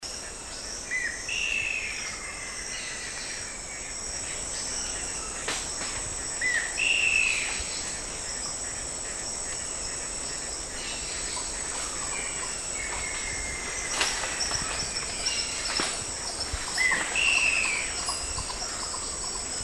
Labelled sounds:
Riparian Antbird (Cercomacroides fuscicauda)
- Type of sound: song
- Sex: male
- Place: Manu Wildlife Centre, Madre de Dios, Peru
- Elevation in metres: 300
- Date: 2008-07-13